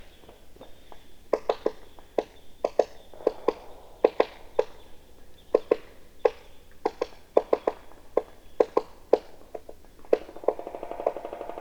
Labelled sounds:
Great Spotted Woodpecker (Dendrocopos major)
- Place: Hamra Nationalpark, Sweden
- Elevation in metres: 420
- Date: 2024-03-04 07:31
- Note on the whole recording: SNR 53dB(ISO/ITU)